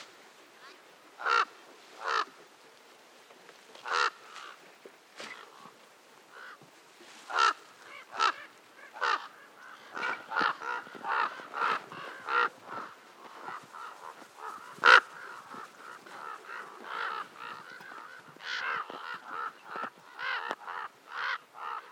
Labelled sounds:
Northern Raven (Corvus corax)
- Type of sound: call